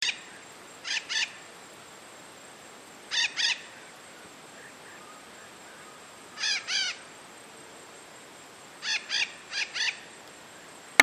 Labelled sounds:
Red-shouldered Macaw (Diopsittaca nobilis)
- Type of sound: song
- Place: Porto Estrela, Mato Grosso, Brazil
- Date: 2017-08-05 09:30